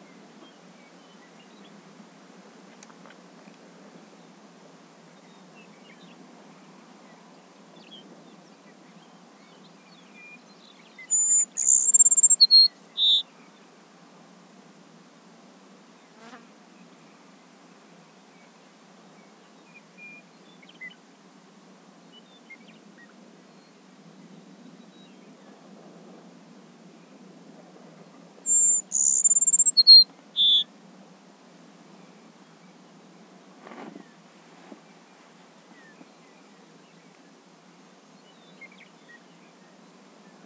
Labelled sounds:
Cassin's Sparrow (Peucaea cassinii)
- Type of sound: song